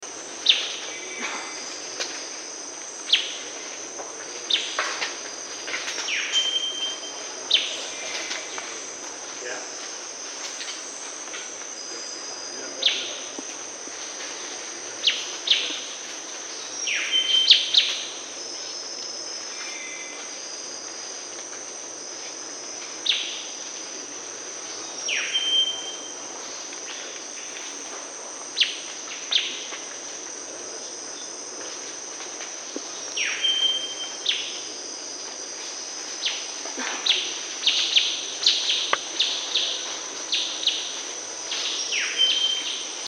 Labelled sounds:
Golden Cuckooshrike (Campochaera sloetii)
- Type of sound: call
- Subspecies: sloetii
- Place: Nimbokrang, Papua, Indonesia
- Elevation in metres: 70
- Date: 2014-07-27 09:39